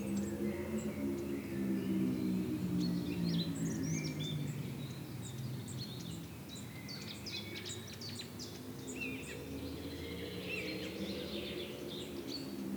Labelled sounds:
Song Thrush (Turdus philomelos)
- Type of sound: song